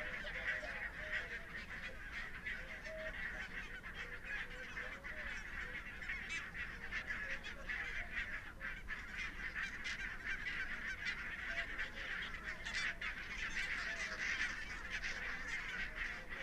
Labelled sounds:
Barnacle Goose (Branta leucopsis)